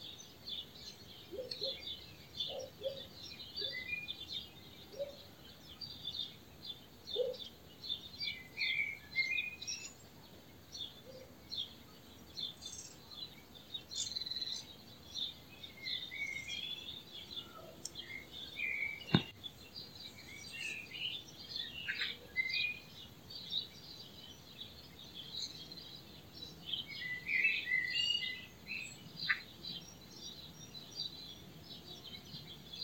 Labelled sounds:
Black Redstart (Phoenicurus ochruros)
- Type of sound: alarm call